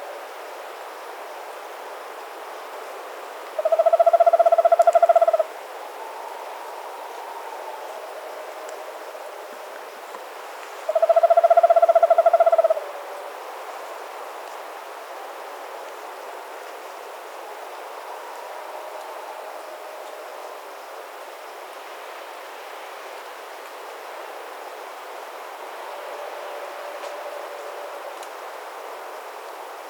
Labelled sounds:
Eastern Screech Owl (Megascops asio)